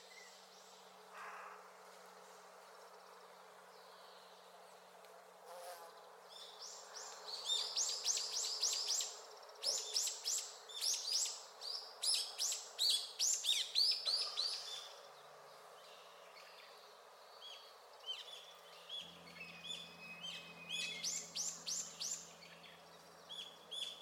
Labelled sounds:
Brown-eared Bulbul (Hypsipetes amaurotis)